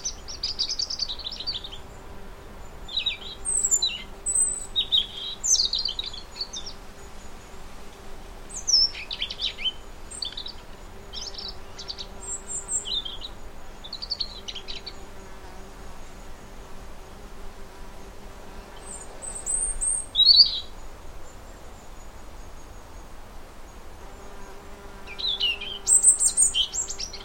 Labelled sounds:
European Robin (Erithacus rubecula)